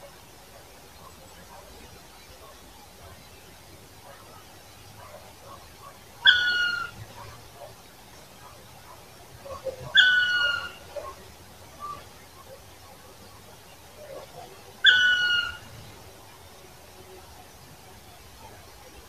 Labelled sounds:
Black Woodpecker (Dryocopus martius)